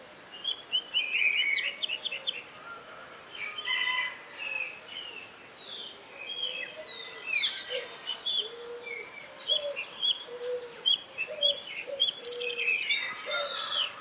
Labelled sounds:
Crowned Slaty Flycatcher (Griseotyrannus aurantioatrocristatus)
- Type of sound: song
- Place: Reserva do Setor Sítio de Recreio Caraíbas-Goiânia, Goiás, Brazil
- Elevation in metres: 750
- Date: 2020-10-02 5:53